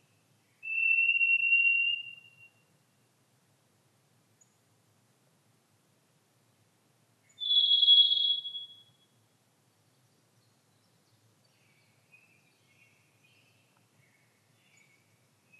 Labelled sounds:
Varied Thrush (Ixoreus naevius)
- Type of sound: song